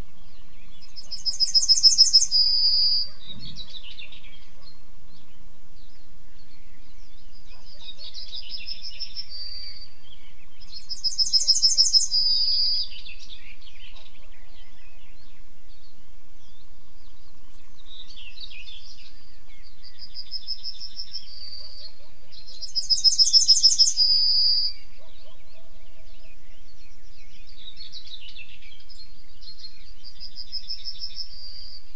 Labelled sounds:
Yellowhammer (Emberiza citrinella)
- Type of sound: song